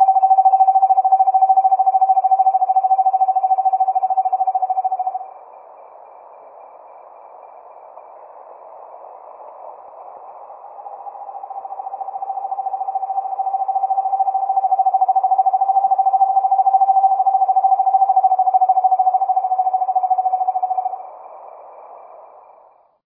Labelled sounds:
Black-capped Screech Owl (Megascops atricapilla)
- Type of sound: song